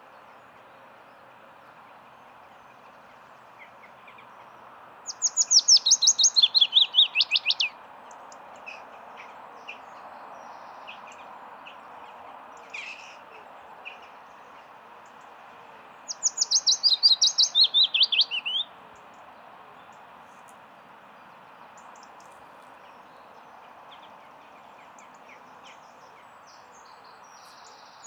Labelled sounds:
Willow Warbler (Phylloscopus trochilus)
- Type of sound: song